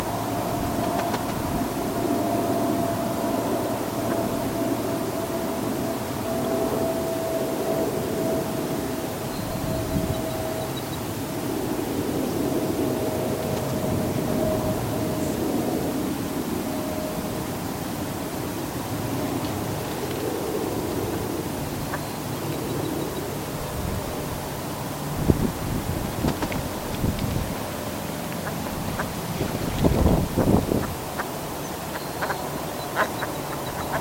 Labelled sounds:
Brant Goose (Branta bernicla)
- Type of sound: alarm call, call
- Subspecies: hrota
- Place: Coastguard Station, Jones Beach, Long Island, New York, United States
- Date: 2014-04-13 12:30
- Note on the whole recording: Two recordings pasted together. Two geese are flapping as they wash themselves. They are then joined by a few more and begin murmuring quietly